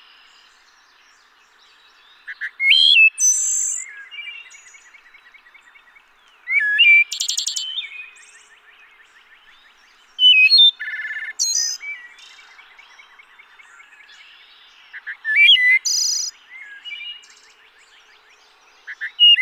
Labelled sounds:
Wood Thrush (Hylocichla mustelina)
- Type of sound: song